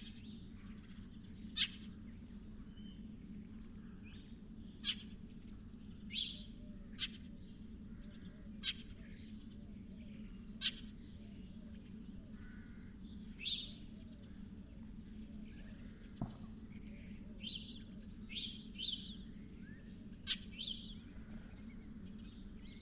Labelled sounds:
Eurasian Tree Sparrow (Passer montanus)
- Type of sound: call